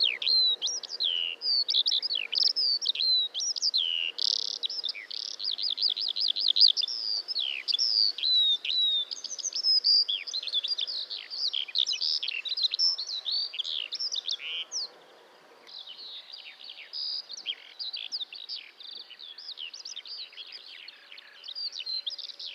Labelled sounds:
Eurasian Skylark (Alauda arvensis)
- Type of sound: song